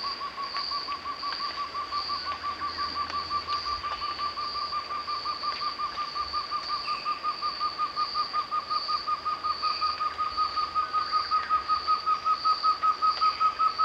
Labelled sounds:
Schwartz's Antthrush (Chamaeza turdina)
- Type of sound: song